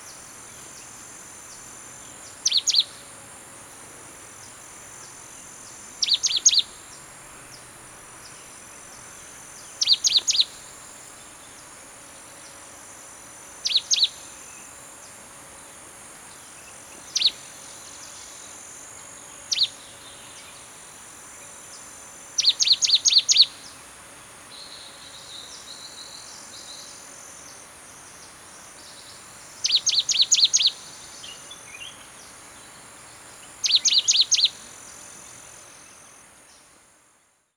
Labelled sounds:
Rufescent Prinia (Prinia rufescens)